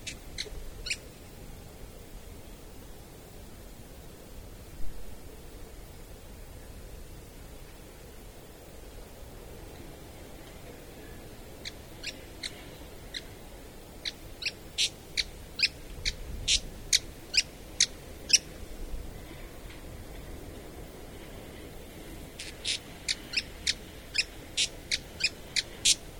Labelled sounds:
Hooded Visorbearer (Augastes lumachella)
- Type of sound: song